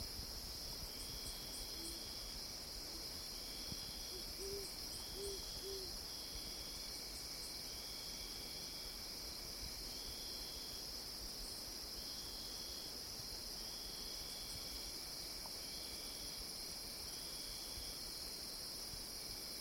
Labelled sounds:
Great Horned Owl (Bubo virginianus)
- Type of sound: song
- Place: Finca Ardea Alba Robles, Jinotega, Nicaragua
- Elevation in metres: 950
- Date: 2014-10-23 10:00
- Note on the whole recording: Duet. Singing from canopy in a savanna close to lake Apanas